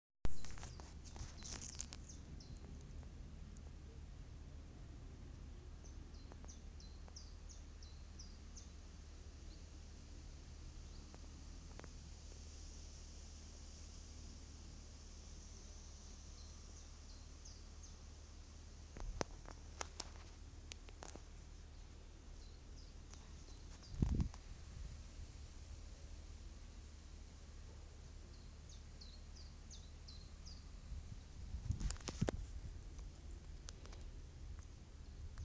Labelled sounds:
Common Chiffchaff (Phylloscopus collybita)
- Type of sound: song
- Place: Novi ligure, Provincia di Alessandria, Piemonte, Italy
- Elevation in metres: 160
- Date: 2019-04-22 15:30